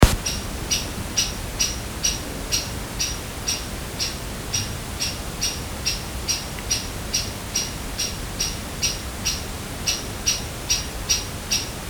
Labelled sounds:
Great Spotted Woodpecker (Dendrocopos major)
- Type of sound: alarm call, call
- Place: Great Britain (near Birmingham), West Midlands, England, United Kingdom
- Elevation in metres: 170
- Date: 2020-08-23 14:30
- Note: In garden where lots of common birds and others arrive